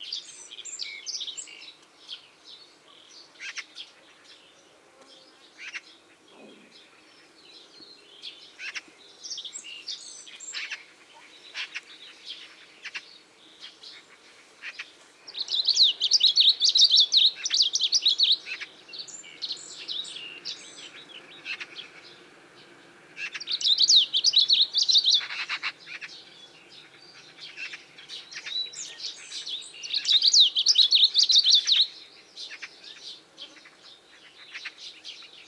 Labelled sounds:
Long-tailed Rosefinch (Carpodacus sibiricus)
- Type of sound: song